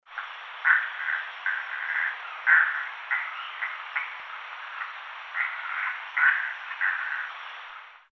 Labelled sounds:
White-mantled Barbet (Capito hypoleucus)
- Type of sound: call
- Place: Estacion La Pradera (parte alta), Municipio Don Matias, Antioquia, Colombia
- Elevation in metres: 1450
- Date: 2000-06-19
- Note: Coordinates: 6º32´N 75º15´W